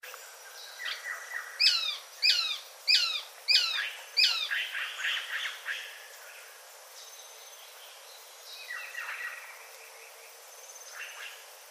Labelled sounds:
Ochre-bellied Flycatcher (Mionectes oleagineus)
- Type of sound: call
- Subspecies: oleagineus
- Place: Reserva Ecológica de Guapi Açu (REGUA), RJ, Brazil
- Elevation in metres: 30
- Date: 2015-10-04 09:00